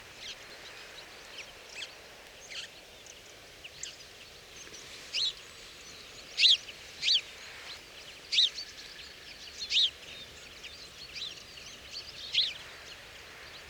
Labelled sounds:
House Sparrow (Passer domesticus)
- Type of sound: flight call
- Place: Héliport CROSS Gris Nez (near Audinghen), Pas-de-Calais, Hauts-de-France, France
- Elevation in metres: 50
- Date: 2022-10-31 09:00